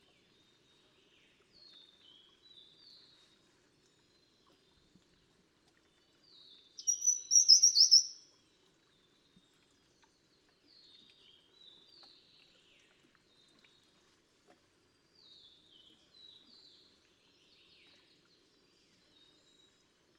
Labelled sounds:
Taiwan Cupwing (Pnoepyga formosana)
- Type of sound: song